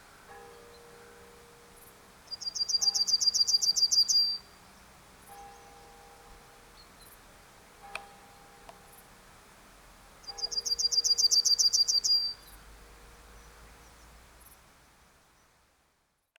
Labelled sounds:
Yellowhammer (Emberiza citrinella)
- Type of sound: song